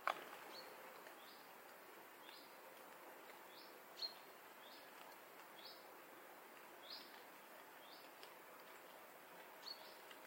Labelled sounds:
Common Chaffinch (Fringilla coelebs)
- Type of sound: call